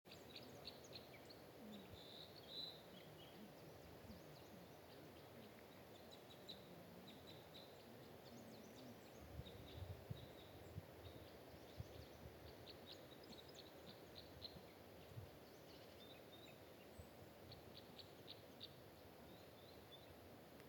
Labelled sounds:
Red Crossbill (Loxia curvirostra)
- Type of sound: call, duet, feeding
- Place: San Giovanni in Fiore (CS) - Sila National Park, Italy
- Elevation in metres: 1550
- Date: 2023-11-15 09:59